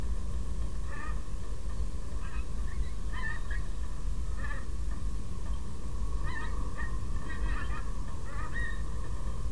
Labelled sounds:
Pink-footed Goose (Anser brachyrhynchus)
- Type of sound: flight call, nocturnal flight call
- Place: Great Britain (near Hunmanby), North Yorkshire, England, United Kingdom
- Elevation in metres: 60
- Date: 2021-02-22 05:11